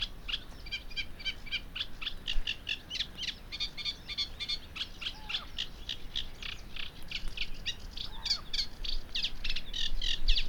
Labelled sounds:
Eurasian Reed Warbler (Acrocephalus scirpaceus)
- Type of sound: song
- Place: Gmina Radzymin, Wołomin County, Masovian Voivodeship, Poland
- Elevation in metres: 80
- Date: 2014-06-07 06:00